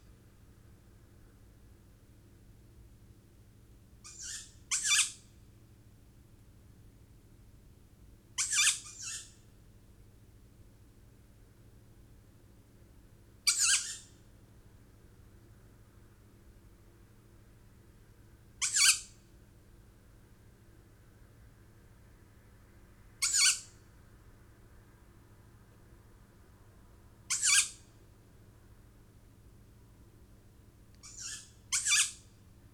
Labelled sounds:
Tawny Owl (Strix aluco)
- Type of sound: begging call